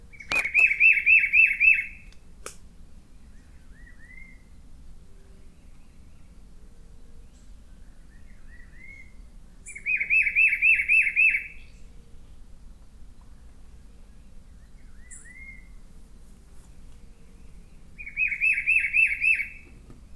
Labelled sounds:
Rufous-browed Peppershrike (Cyclarhis gujanensis)
- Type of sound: song
- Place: Botucatu, São Paulo, Brazil
- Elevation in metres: 850
- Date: 2018-08-12 10:00